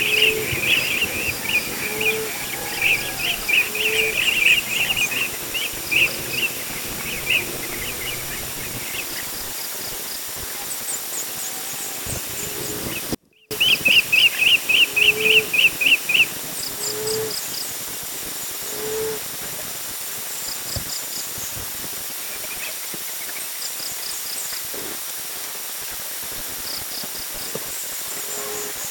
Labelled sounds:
Blue-throated Bee-eater (Merops viridis)
- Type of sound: call